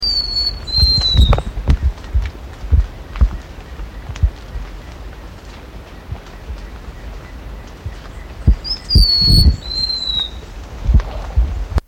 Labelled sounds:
Buff-breasted Mountain Tanager (Dubusia taeniata)
- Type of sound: song
- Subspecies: taeniata
- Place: Parque Nacional Podocarpus, sector Cajanuma, Loja, Ecuador
- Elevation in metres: 2700
- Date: 1999-10-12 10:00